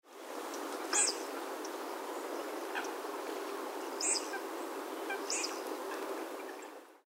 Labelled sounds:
Red-crested Pochard (Netta rufina)
- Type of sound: call
- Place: p8.1, Meijendel, Den Haag, ZH, Netherlands
- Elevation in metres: 4
- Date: 2011-09-29 08:05
- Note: Calls of male. Recording distance ca 50m. [52.123, 4.307]